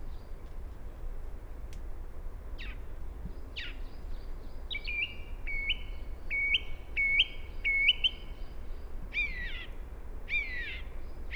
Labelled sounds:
Song Thrush (Turdus philomelos)
- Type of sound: song